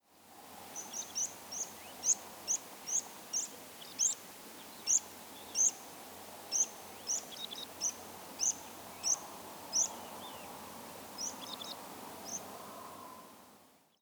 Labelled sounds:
Water Pipit (Anthus spinoletta)
- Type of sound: flight call
- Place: Gafsa Sud, Gafsa, Tunisia
- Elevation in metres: 150
- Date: 2016-02-11 10:55